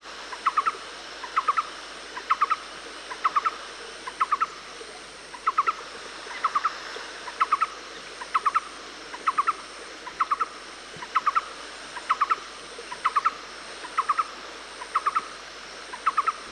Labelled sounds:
Indochinese Barbet (Psilopogon annamensis)
- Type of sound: song
- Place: Da Lat area, Lam Dong Province, Vietnam
- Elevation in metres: 1500
- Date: 2013-01-04 15:30